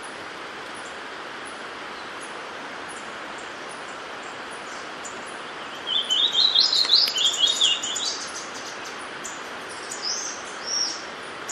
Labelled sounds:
Brown-capped Vireo (Vireo leucophrys)
- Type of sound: song